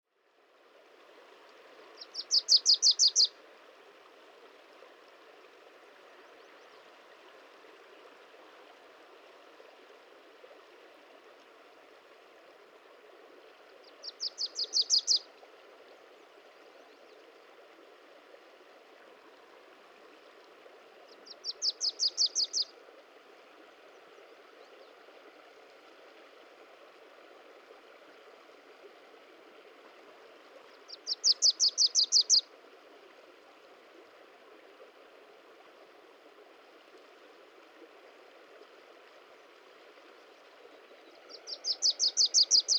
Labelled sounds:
Wilson's Warbler (Cardellina pusilla)
- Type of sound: song
- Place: Nome, Nome Census Area, Alaska, United States
- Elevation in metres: 0
- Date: 2017-06-06 09:13